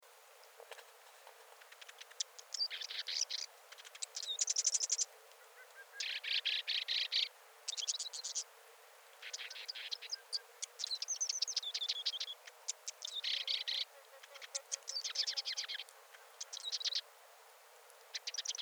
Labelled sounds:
Grass Wren (Cistothorus platensis)
- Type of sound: song
- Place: Arantina, Minas Gerais, Brazil
- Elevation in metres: 1160
- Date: 2013-08-30 10:13